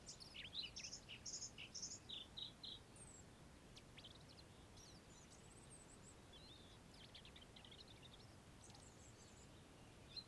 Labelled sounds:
Bluethroat (Luscinia svecica)
- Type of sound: song